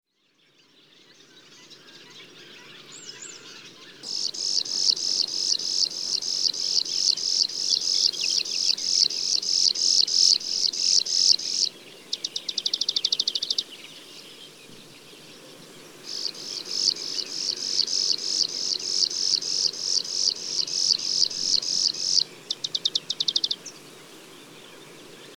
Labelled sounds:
Graceful Prinia (Prinia gracilis)
- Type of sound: song
- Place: Turkey Çukurkamış, Karataş, Adana Province, Turkey
- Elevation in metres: 0
- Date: 2000-05-03 19:00